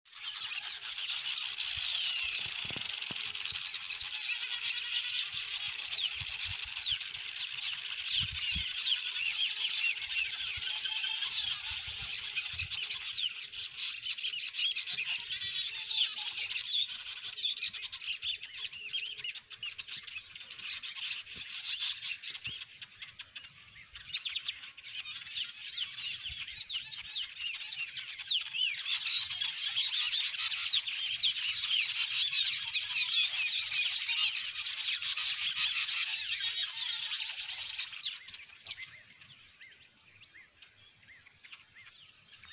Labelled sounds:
Speke's Weaver (Ploceus spekei)
- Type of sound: song
- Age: adult
- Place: Mandegee farm, oloitoktok, Kenya
- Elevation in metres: 1500
- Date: 2020-12-08 9:54
- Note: several males in full breeding plumage calling on top of a tree